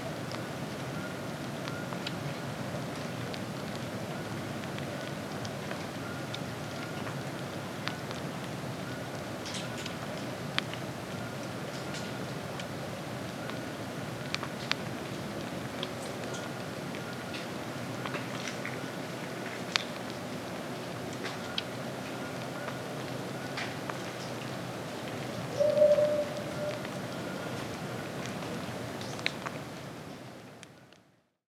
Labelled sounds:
Himalayan Owl (Strix nivicolum)
- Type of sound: call